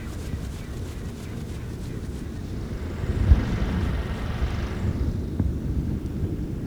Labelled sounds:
Turkey Vulture (Cathartes aura)
- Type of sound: Hiss
- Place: Sandy Hook, Monmouth Co., NJ, United States
- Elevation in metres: 0
- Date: 2022-12-02 08:00